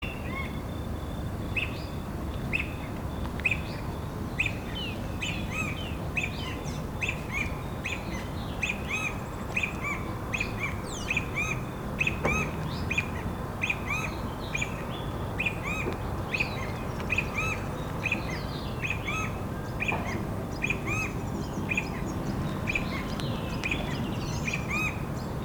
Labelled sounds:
Squirrel Cuckoo (Piaya cayana)
- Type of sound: call
- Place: Cerro de Oro (Manizales, Caldas), Colombia
- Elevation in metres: 2300
- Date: 2011-06-26 07:30